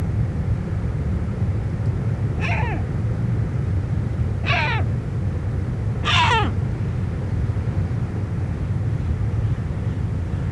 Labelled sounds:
Great Black-backed Gull (Larus marinus)
- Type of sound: nocturnal flight call
- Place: Tory Island, County Donegal, County Donegal, Ireland
- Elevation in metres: 10
- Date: 2021-10-04 03:00